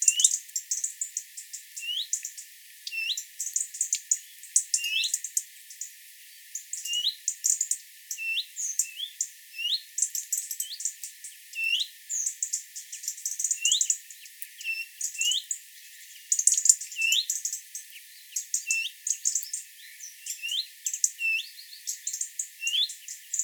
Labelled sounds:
Common Redstart (Phoenicurus phoenicurus)